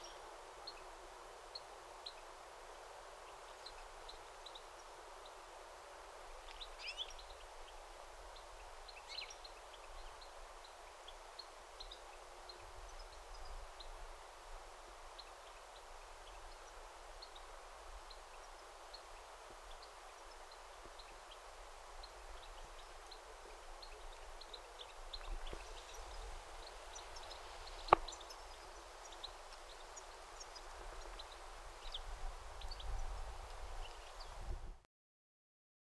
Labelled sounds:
European Goldfinch (Carduelis carduelis)
- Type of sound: call